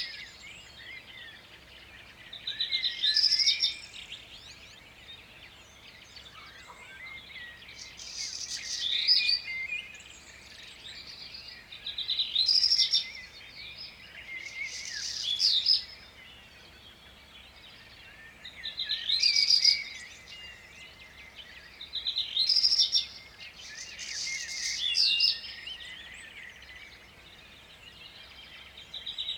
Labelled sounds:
Black Redstart (Phoenicurus ochruros)